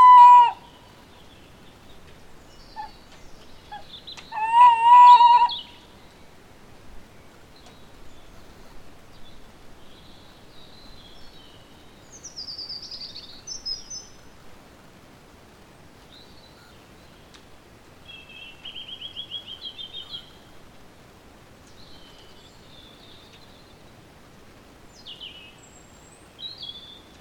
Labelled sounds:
Tawny Owl (Strix aluco)
- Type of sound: song